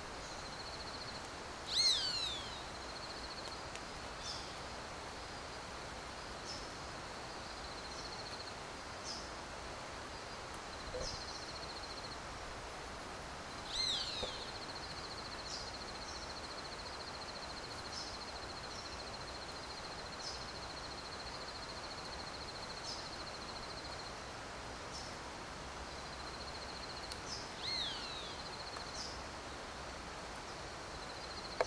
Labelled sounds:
Roadside Hawk (Rupornis magnirostris)
- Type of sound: song